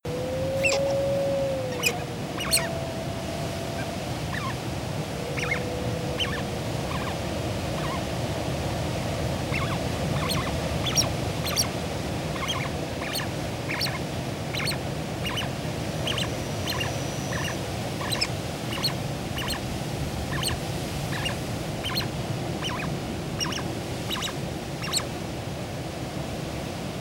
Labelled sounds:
Wedge-tailed Shearwater (Ardenna pacifica)
- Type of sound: begging call
- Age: juvenile
- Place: Petite Île, Saint Pierre, France
- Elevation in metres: 20
- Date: 2016-02-05 02:30
- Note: Begging call of a downy chick whilst it was being fed by an adult within the nest. Calls of other adults in the background